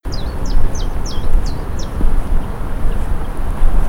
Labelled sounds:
Common Chiffchaff (Phylloscopus collybita)
- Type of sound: song
- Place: Coucy, Ardennes, Grand Est, France
- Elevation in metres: 100
- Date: 2018-09-26 10:00